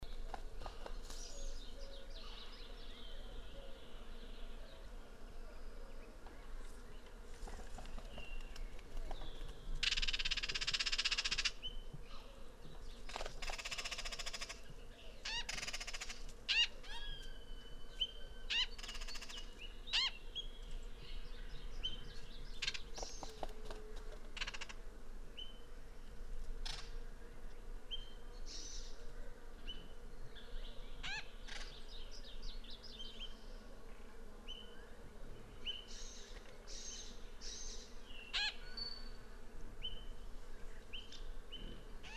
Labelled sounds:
Streak-backed Oriole (Icterus pustulatus)
- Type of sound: call
- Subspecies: microstictus
- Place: Minas Nuevas, Álamos, Sonora, Mexico
- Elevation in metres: 400
- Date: 2018-05-15 06:52